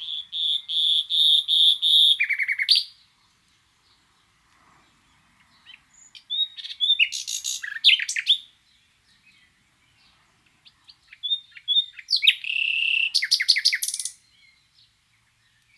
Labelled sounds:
Common Nightingale (Luscinia megarhynchos)
- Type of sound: song